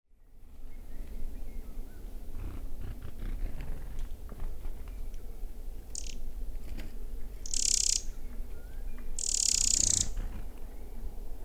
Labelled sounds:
Eurasian Wren (Troglodytes troglodytes)
- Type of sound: alarm call, call, flight call
- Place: Gmina Stary Brus (near Kołacze), włodawski, lubelskie, Poland
- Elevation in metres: 160
- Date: 2020-03-15 18:30